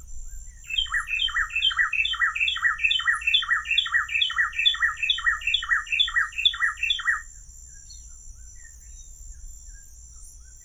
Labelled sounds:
Buff-breasted Wren (Cantorchilus leucotis)
- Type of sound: song